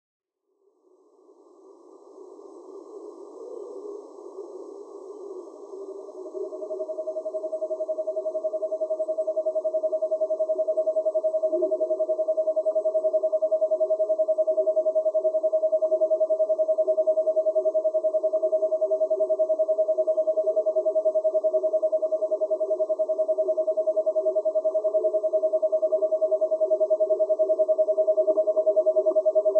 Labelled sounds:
Tawny-bellied Screech Owl (Megascops watsonii)
- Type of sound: song
- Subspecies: watsonii
- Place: Mozeskreek area, W Suriname, Suriname
- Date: 2010-03-14